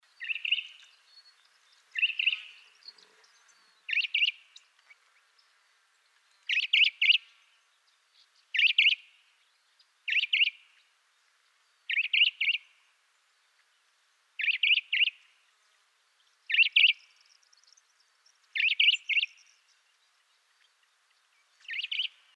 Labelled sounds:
Crissal Thrasher (Toxostoma crissale)
- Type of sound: call
- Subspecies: crissale
- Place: Round Valley, Chiricahua Mountains, Cochise Co., Arizona, United States
- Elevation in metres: 1300
- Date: 2014-09-12 08:54